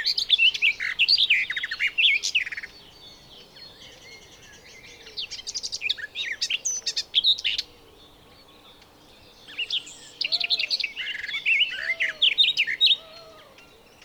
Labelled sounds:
Garden Warbler (Sylvia borin)